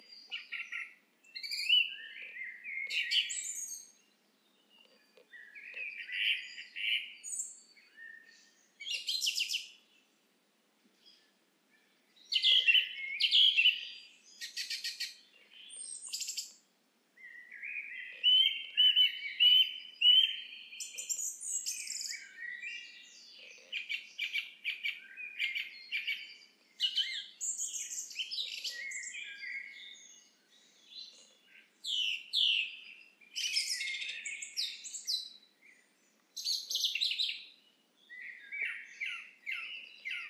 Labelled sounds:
Song Thrush (Turdus philomelos)
- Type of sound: song
- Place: Premsdorf (near Tauche), Brandenburg, Germany
- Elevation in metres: 70
- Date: 2020-07-04 04:14